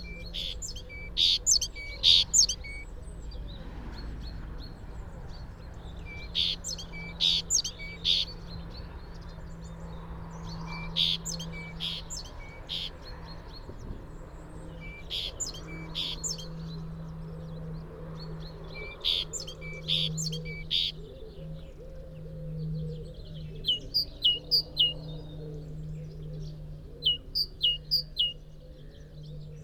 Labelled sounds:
Great Tit (Parus major)
- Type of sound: call